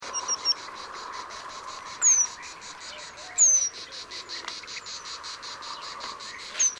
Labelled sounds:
Eurasian Penduline Tit (Remiz pendulinus)
- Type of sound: call
- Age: juvenile
- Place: Estany d'Ivars-Vilasana, El Pla d'Urgell, Catalunya, Spain
- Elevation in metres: 240
- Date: 2015-07-23 10:59